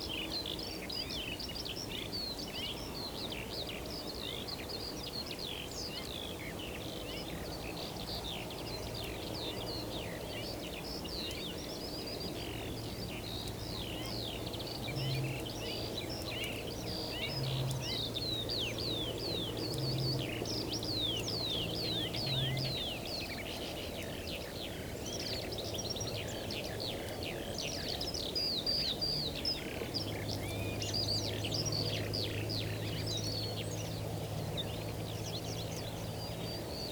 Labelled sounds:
Eurasian Skylark (Alauda arvensis)
- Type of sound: song